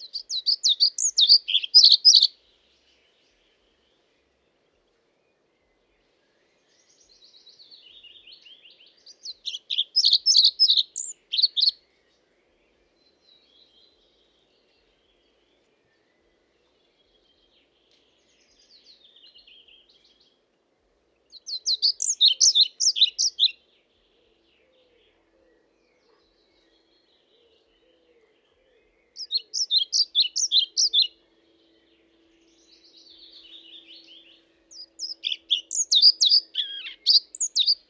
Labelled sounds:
European Pied Flycatcher (Ficedula hypoleuca)
- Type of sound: song